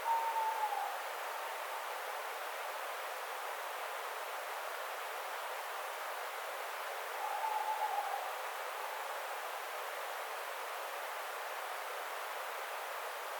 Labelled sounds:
Tawny Owl (Strix aluco)
- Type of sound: song
- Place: Irdning Abzw Raumberg (near Falkenburg), Liezen, Steiermark, Austria
- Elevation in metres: 700
- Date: 2023-03-06 04:00